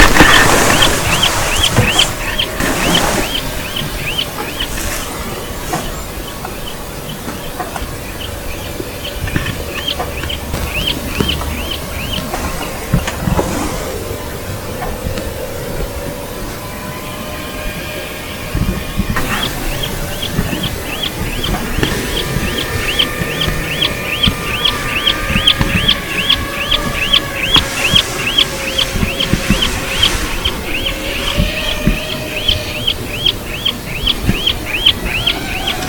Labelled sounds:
Semipalmated Plover (Charadrius semipalmatus)
- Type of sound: flight call
- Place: Point Barrow, Barrow, North Slope Borough, Alaska, United States
- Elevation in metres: 0
- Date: 2022-06-26 13:00